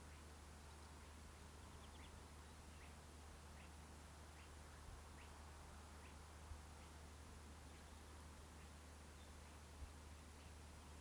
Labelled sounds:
Spotted Crake (Porzana porzana)
- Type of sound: song